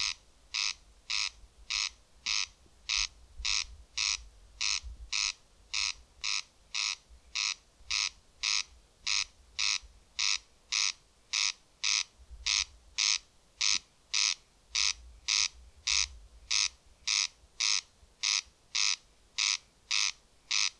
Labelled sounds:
Corn Crake (Crex crex)
- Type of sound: song